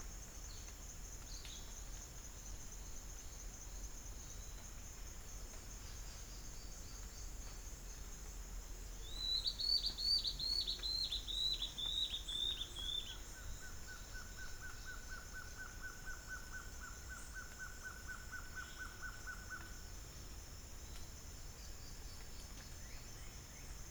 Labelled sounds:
Spotted Antbird (Hylophylax naevioides)
- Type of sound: song